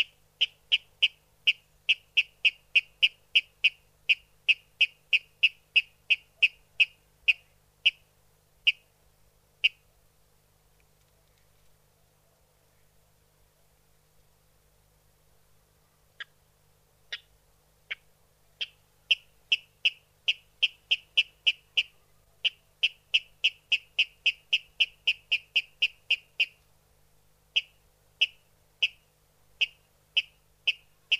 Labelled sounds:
Water Rail (Rallus aquaticus)
- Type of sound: song